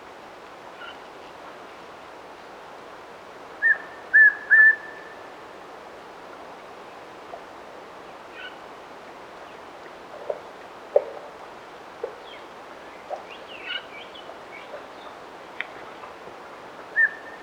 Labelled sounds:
Tawny Antpitta (Grallaria quitensis)
- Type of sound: song